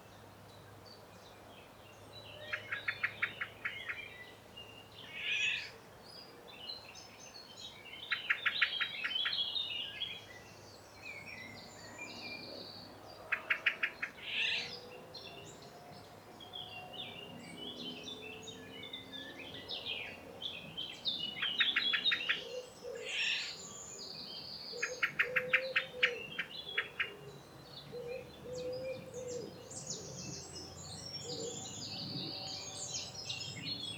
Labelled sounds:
Common Wood Pigeon (Columba palumbus)
- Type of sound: song